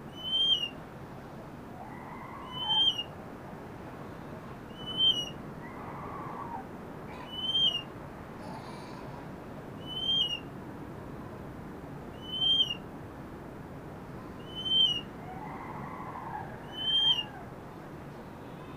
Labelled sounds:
Black-bellied Storm Petrel (Fregetta tropica)
- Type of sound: song